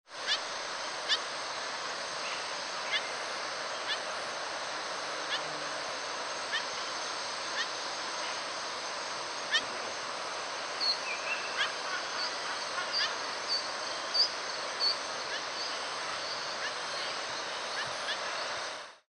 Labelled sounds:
Mosque Swallow (Cecropis senegalensis)
- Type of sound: call
- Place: Amani nature reserve, Tanga, Tanzania
- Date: 2019-11-04 16:30